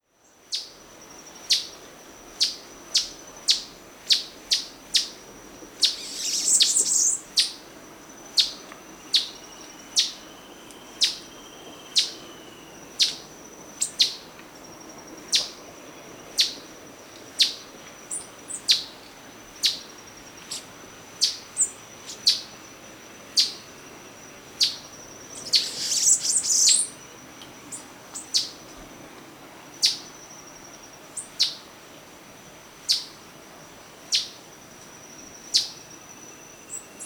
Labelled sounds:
Ruby-crowned Tanager (Tachyphonus coronatus)
- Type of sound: call
- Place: Complejo Don Rodolfo, departamento Candelaria, Misiones, Argentina
- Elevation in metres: 260
- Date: 2021-05-01 09:00